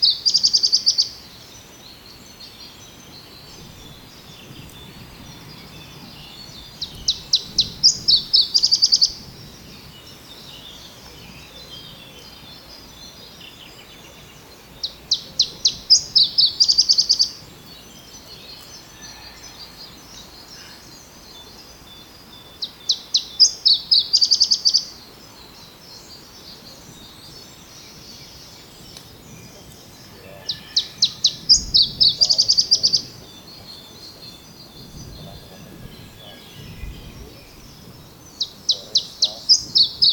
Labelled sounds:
Iberian Chiffchaff (Phylloscopus ibericus)
- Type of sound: song